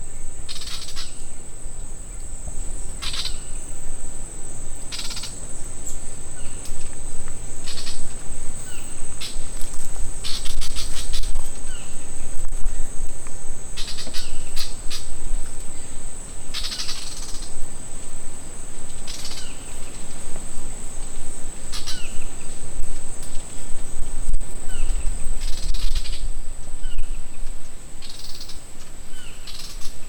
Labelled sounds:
Bay Wren (Cantorchilus nigricapillus)
- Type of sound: call
- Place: Parque Nacional San Lorenzo, Colón Province, Panama
- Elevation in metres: 140
- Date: 2018-12-29 17:19
- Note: Probably the same Bay Wren as in XC448407